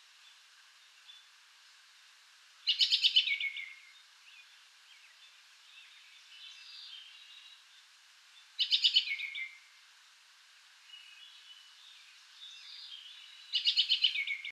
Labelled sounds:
American Robin (Turdus migratorius)
- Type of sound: call